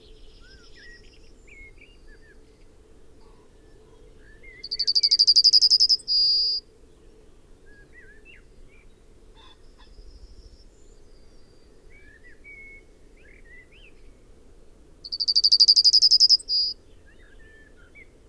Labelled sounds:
Yellowhammer (Emberiza citrinella)
- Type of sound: song